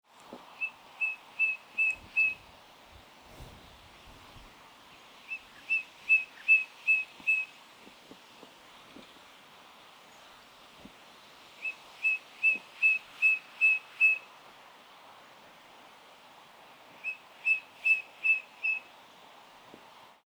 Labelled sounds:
Eastern Yellow Robin (Eopsaltria australis)
- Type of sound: call
- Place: Mount Hope, Cobar Shire Council, New South Wales, Australia
- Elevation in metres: 140
- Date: 2016-09-15 12:00